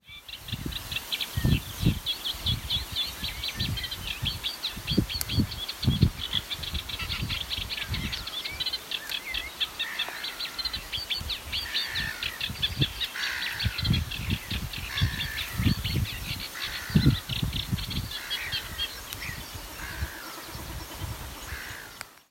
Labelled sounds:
Eurasian Reed Warbler (Acrocephalus scirpaceus)